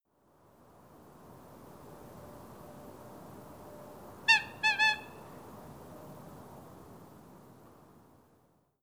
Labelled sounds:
Eurasian Coot (Fulica atra)
- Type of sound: flight call
- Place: Arnhem, Arnhem, Gelderland, Netherlands
- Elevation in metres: 10
- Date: 2017-03-02 23:56